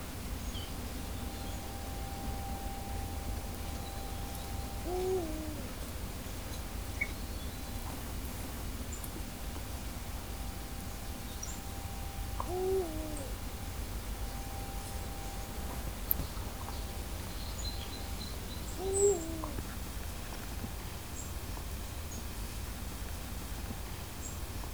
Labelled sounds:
Eurasian Eagle-Owl (Bubo bubo)
- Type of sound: song